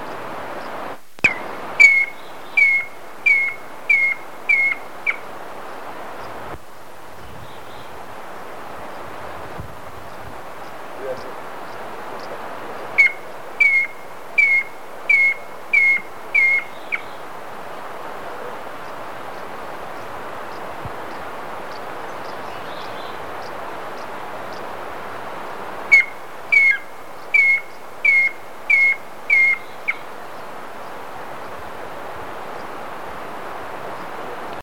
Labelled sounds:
Muisca Antpitta (Grallaria rufula)
- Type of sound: song